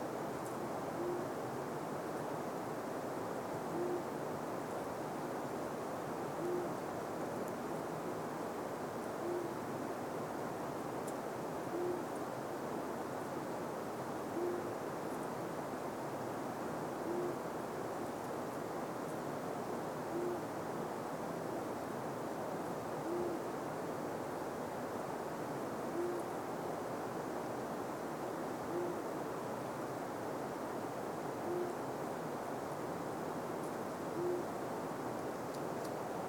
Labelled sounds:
Long-eared Owl (Asio otus)
- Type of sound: song